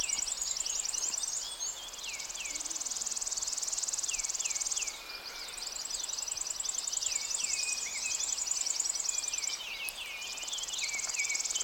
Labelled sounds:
Chipping Sparrow (Spizella passerina)
- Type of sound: song
- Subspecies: passerina
- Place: Ten Mile River Scout Reservation, Narrowsburg, Tusten, New York, United States
- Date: 2016-05-14 5:00
- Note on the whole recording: Two or three males countersinging